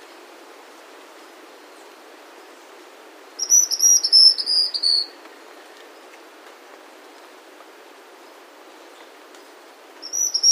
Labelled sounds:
Squamate Antbird (Myrmoderus squamosus)
- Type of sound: song